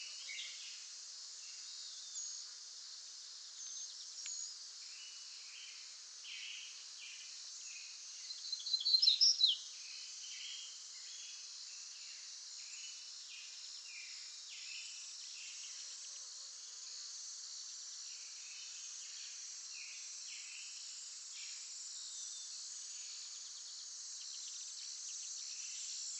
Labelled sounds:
Black-throated Grey Warbler (Setophaga nigrescens)
- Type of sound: song